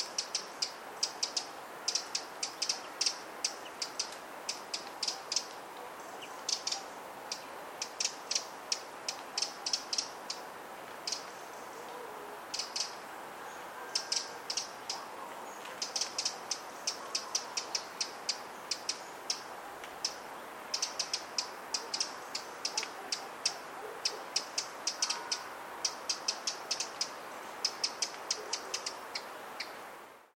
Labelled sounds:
Eurasian Wren (Troglodytes troglodytes)